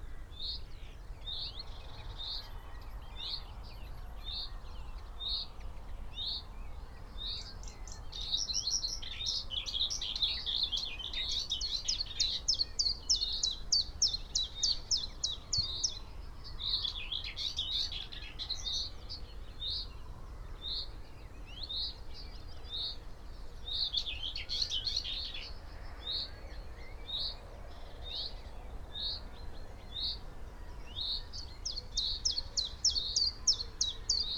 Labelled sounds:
Common Chiffchaff (Phylloscopus collybita)